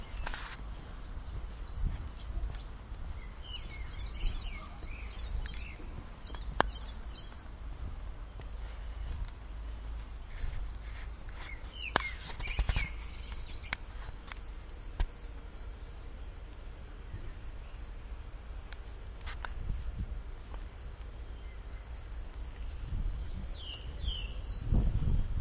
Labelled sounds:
Icterine Warbler (Hippolais icterina)
- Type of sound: song
- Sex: male
- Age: adult
- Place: Gmina Kęty (near Kęty), Powiat oświęcimski, Małopolskie, Poland
- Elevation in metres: 280
- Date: 2021-05-14 11:30
- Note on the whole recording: habitat: trees near blocks. weather: warm, humid